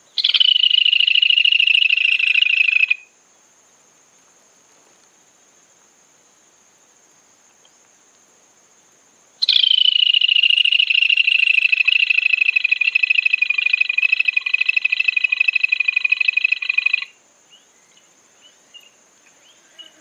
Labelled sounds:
Russet-crowned Crake (Rufirallus viridis)
- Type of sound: song